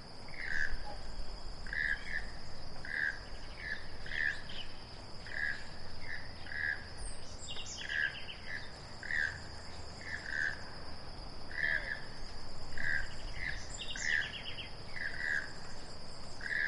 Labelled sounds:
Choco Toucan (Ramphastos brevis)
- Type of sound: song